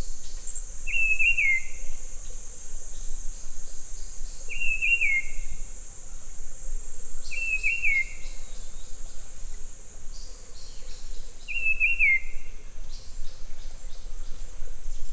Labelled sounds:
White-breasted Wood Wren (Henicorhina leucosticta)
- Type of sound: song